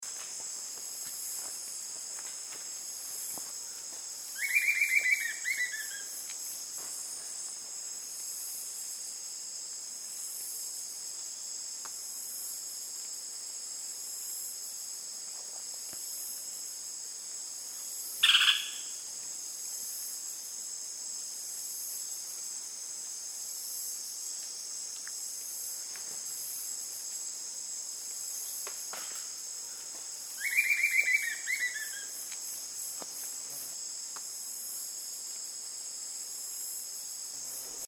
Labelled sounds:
Bright-rumped Attila (Attila spadiceus)
- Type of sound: call, song
- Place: Bosque de los Carpinteros - San Jorge/Morelia, Caquetá, Colombia
- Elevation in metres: 260
- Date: 2021-01-09 04:00
- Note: Fragmento de bosque maduro